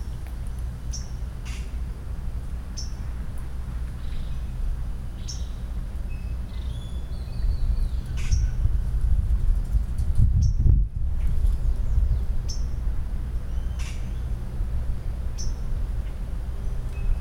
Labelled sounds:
Northern Waterthrush (Parkesia noveboracensis)
- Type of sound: song